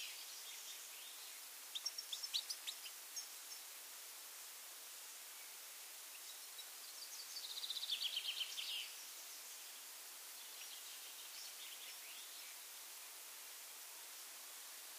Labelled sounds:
European Goldfinch (Carduelis carduelis)